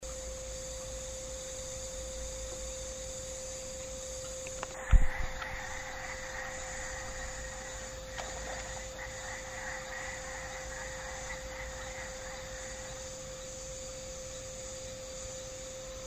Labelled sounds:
Boana raniceps
- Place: Amazonas, 18 kilometer east of Manacapuru, Brazil
- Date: 1985-11-25 22:33
- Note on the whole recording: ID by Hoogmoed: Hyla raniceps